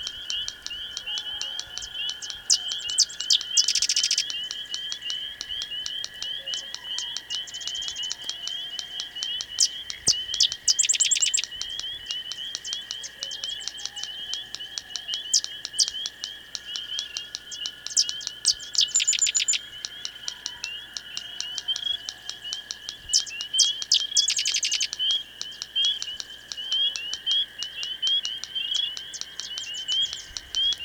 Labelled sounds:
Yellow Rail (Coturnicops noveboracensis)
- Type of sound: call